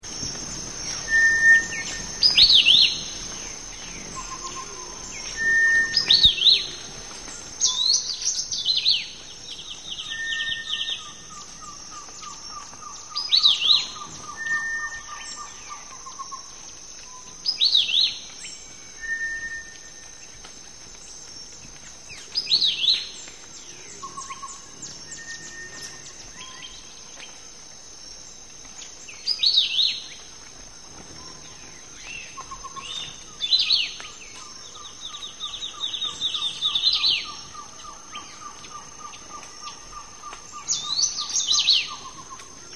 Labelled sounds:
Dusky-capped Greenlet (Pachysylvia hypoxantha)
- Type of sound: song
- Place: Antofagasta, Riberalta, Beni, Bolivia
- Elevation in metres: 135
- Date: 1995-06-16 7:45
- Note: Along the river beyond the village